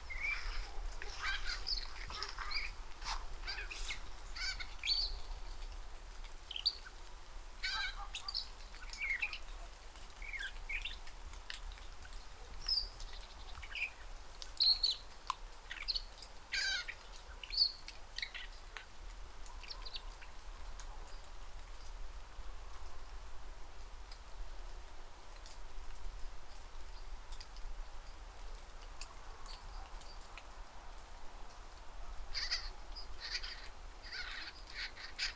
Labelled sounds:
Great Grey Shrike (Lanius excubitor)